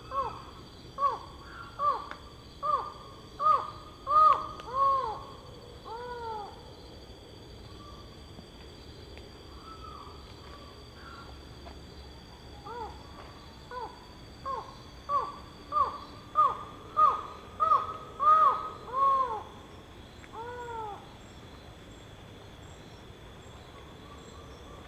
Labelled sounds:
Collared Forest Falcon (Micrastur semitorquatus)